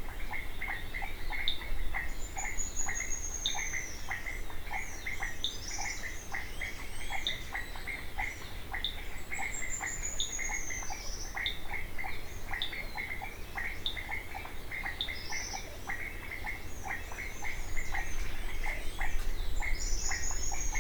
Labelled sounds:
Ash-browed Spinetail (Cranioleuca curtata)
- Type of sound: song